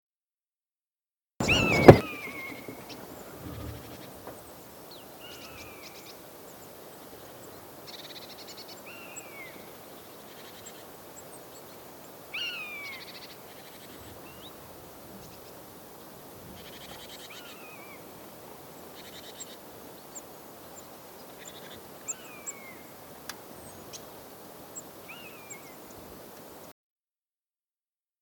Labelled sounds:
Northern Goshawk (Accipiter gentilis)
- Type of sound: call, flight call
- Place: Sala Municipality, Västmanlands län, Sweden
- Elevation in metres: 100
- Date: 2021-02-10 14:00
- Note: Recorded with my ZOOM H5 Handy Recorder Sitting in top of a tree. Starts calling and take off and we can hear the bird calling while disappearing